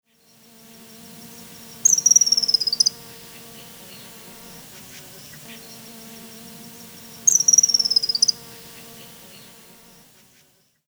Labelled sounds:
Cipo Canastero (Asthenes luizae)
- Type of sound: canto
- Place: Campina do Bananal, Brazil
- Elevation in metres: 1225
- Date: 2018-04-04 07:40